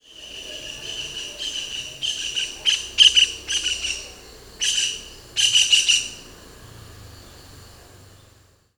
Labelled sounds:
White-throated Kingfisher (Halcyon smyrnensis)
- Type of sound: flight call
- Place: Meppayur, Kozhikode, Kerala, India
- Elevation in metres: 30
- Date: 2019-11-05 09:30